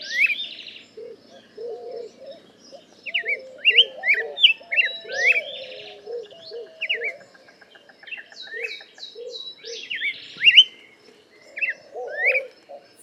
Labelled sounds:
Russet-crowned Motmot (Momotus mexicanus)